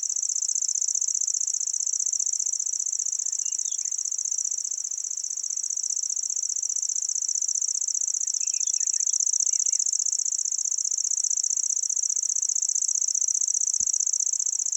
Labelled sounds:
Lanceolated Warbler (Locustella lanceolata)
- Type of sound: song